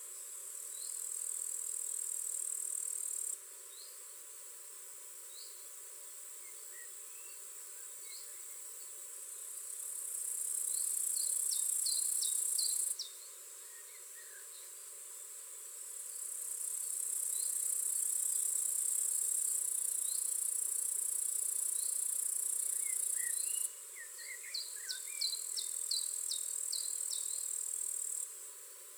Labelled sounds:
Common Chiffchaff (Phylloscopus collybita)